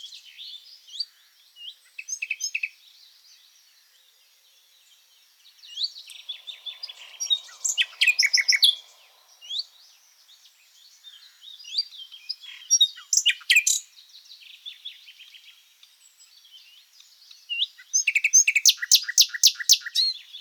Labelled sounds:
Common Nightingale (Luscinia megarhynchos)
- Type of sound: song